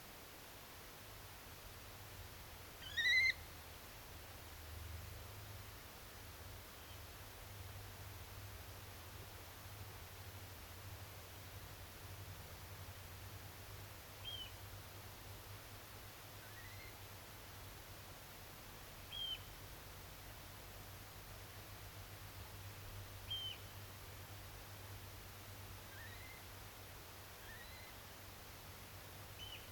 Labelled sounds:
Little Grebe (Tachybaptus ruficollis)
- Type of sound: flight call
- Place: Great Britain (near Sedgeford), Norfolk, England, United Kingdom
- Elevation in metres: 40
- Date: 2022-06-02 01:00